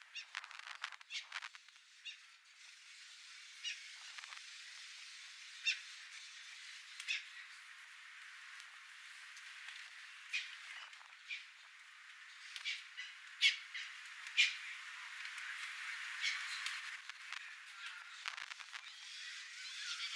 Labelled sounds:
Dolphin Gull (Leucophaeus scoresbii)
- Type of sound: call